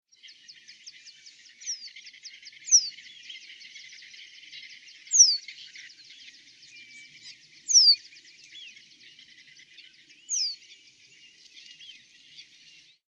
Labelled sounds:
Common Reed Bunting (Emberiza schoeniclus)
- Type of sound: call
- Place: Uitkerkse polders, West-Vlaanderen, Belgium
- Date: 2007-03-25 07:15